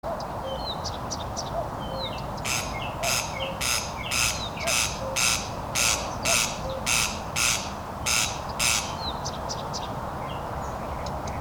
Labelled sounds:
Corn Crake (Crex crex)
- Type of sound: song
- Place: Moskakasy, Morgaushskiy rayon, Chuvashia, Russian Federation
- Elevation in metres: 180
- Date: 2016-05-15 19:30